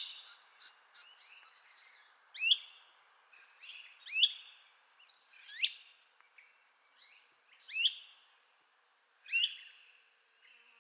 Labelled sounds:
Nutting's Flycatcher (Myiarchus nuttingi)
- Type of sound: dawn song